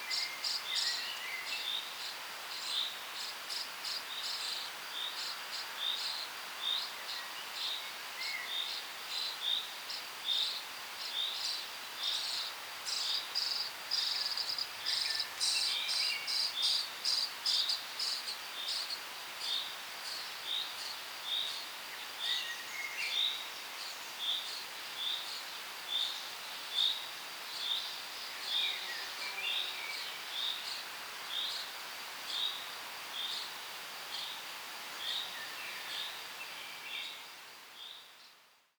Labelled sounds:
Common Starling (Sturnus vulgaris)
- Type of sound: begging call